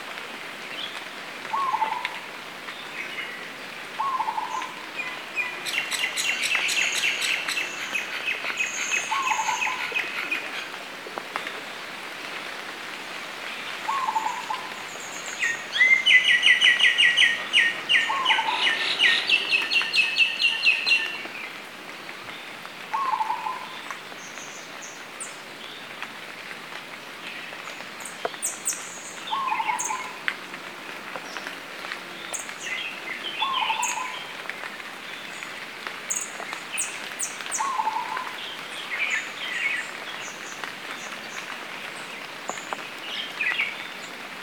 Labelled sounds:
Common Myna (Acridotheres tristis)